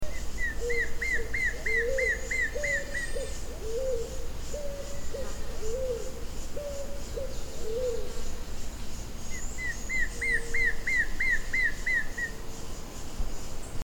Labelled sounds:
White-bearded Antshrike (Biatas nigropectus)
- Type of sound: song
- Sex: male
- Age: adult
- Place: Itapeva, São Paulo, Brazil
- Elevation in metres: 600
- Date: 2022-03-24 17:00